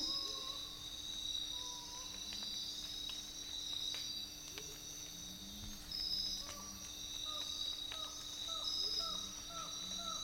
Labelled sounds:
Slaty-backed Forest Falcon (Micrastur mirandollei)
- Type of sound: song